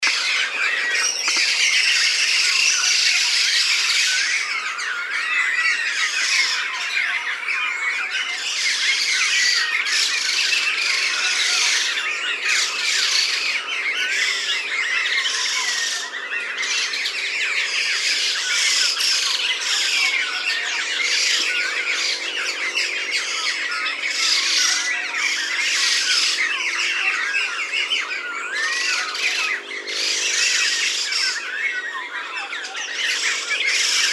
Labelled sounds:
White-cheeked Laughingthrush (Pterorhinus vassali)
- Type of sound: call
- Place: Deo Nui San Pass, Di Linh, Vietnam
- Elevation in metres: 1170
- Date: 2014-03-14 07:12